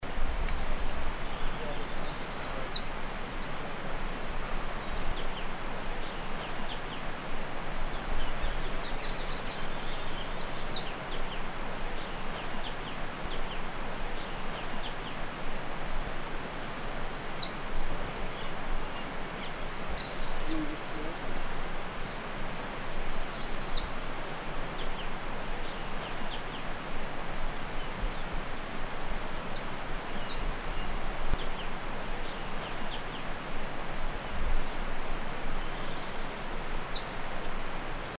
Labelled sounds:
Yellow-vented Warbler (Phylloscopus cantator)
- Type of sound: song
- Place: near Sessa Orchid Sanctuary, Arunachal Pradesh, India
- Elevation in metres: 500
- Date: 2011-04-23 12:00
- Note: Altitude is approx